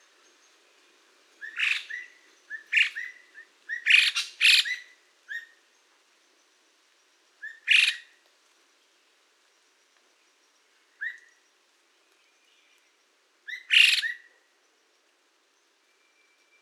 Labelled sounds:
Greater Necklaced Laughingthrush (Pterorhinus pectoralis)
- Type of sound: call
- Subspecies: picticollis
- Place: Pak Sha O, Sai Kung District, New Territories, Hong Kong, China
- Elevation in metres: 70
- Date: 2017-03-18 00:00
- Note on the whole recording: More than two birds in evergreen broadleaf secondary woodland. Normalised, 8dB NR, 12dB HP 500Hz